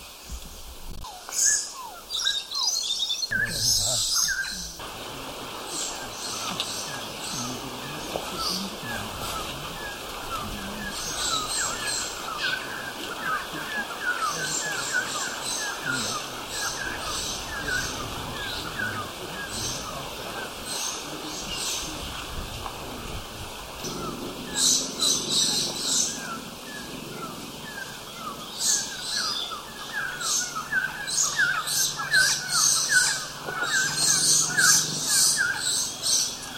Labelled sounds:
Helmeted Friarbird (Philemon buceroides)